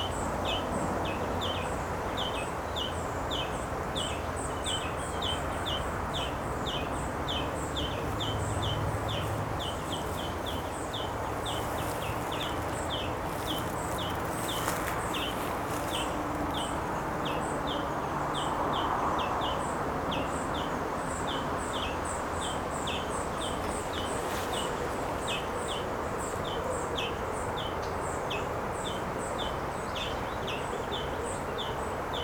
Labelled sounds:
European Greenfinch (Chloris chloris)
- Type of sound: begging call